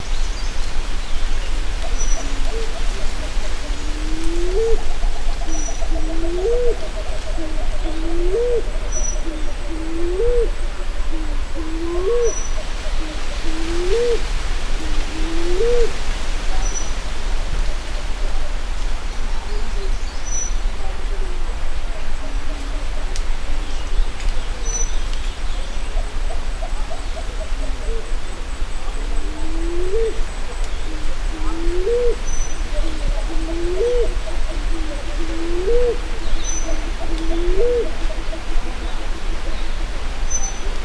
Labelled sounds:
Malagasy Turtle Dove (Nesoenas picturatus)
- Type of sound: song
- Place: Ampangorinana, Nosy-Be, Antsiranana Province, Madagascar
- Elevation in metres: 300
- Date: 2020-12-08 11:23